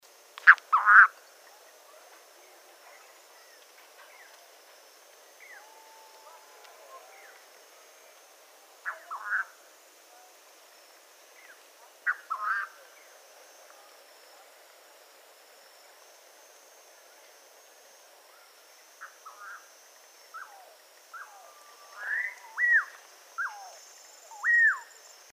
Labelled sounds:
Anthony's Nightjar (Nyctidromus anthonyi)
- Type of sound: song
- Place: Quebrada Frejolillo, Lambayeque, Peru
- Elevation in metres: 600
- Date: 2010-01-09 19:10
- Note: two vocalization types in this cut